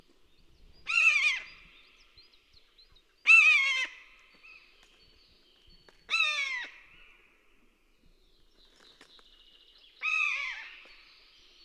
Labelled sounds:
Common Buzzard (Buteo buteo)
- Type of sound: call
- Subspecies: vulpinus
- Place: Dzhukey, Kazakhstan
- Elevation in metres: 398
- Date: 2011-05-08 05:18